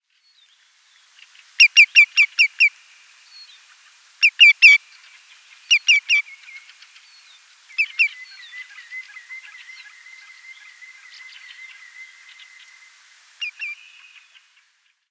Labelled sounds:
Common Greenshank (Tringa nebularia)
- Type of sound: flight call
- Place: Järpen, Åre Municipality, Jämtlands län, Sweden
- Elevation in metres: 320
- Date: 2015-05-17 14:00